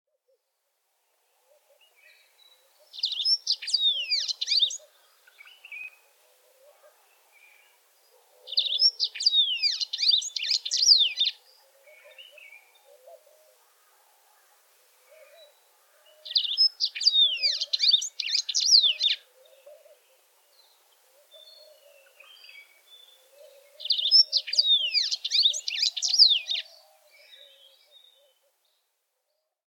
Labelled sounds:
Violet-eared Waxbill (Granatina granatina)
- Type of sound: song
- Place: JB Marks Local Municipality (near Buffelsvallei), Southern DC, North West, South Africa
- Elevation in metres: 1400
- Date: 2021-07-10 08:00